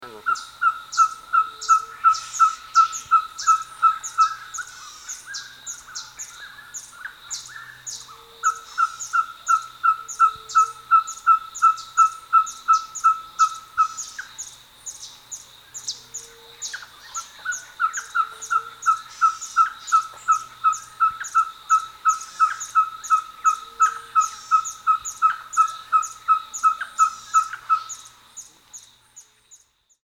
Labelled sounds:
Ferruginous Pygmy Owl (Glaucidium brasilianum)
- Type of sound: song
- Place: Bagaces, Provincia de Guanacaste, Costa Rica
- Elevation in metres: 10
- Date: 2022-09-20 06:30